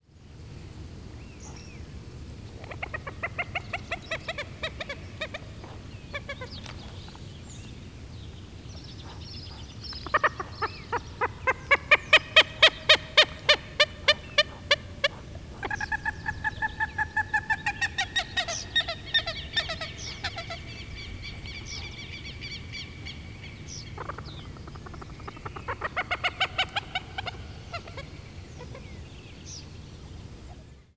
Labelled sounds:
Common Gallinule (Gallinula galeata)
- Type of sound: call, song
- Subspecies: galeata
- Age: adult
- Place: Floresta Estadual Edmundo Navarro de Andrade (FEENA), Rio Claro, São Paulo, Brazil
- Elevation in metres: 650
- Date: 2019-10-01 09:00